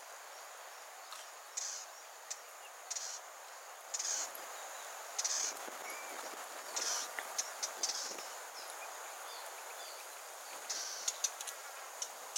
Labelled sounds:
Arabian Warbler (Curruca leucomelaena)
- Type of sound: call